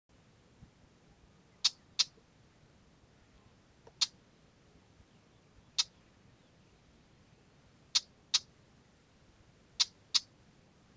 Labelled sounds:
Red-backed Shrike (Lanius collurio)
- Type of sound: alarm call
- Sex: male
- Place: Oder-Spree (near Storkow (Mark)), Brandenburg, Germany
- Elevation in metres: 40
- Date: 2019-07-11 04:46